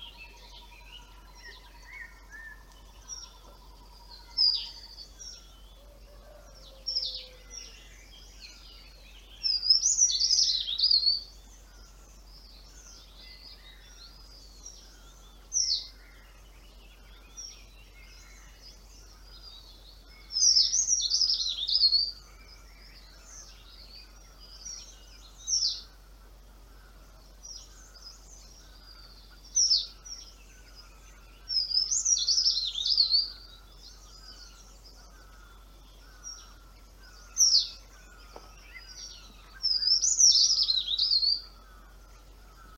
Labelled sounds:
Scaly-breasted Cupwing (Pnoepyga albiventer)
- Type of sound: song